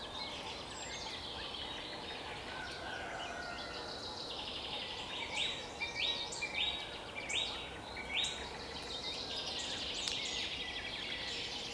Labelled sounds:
Mute Swan (Cygnus olor)
- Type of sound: flight call
- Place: Hrubý Šúr, Senec District, Bratislava Region, Slovakia
- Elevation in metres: 130
- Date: 2015-05-07 04:30
- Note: no modified, no filtering, near Little Danube, part of long accoustic monitoring recording